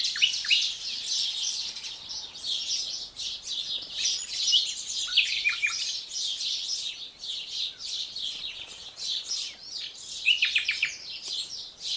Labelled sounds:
House Sparrow (Passer domesticus)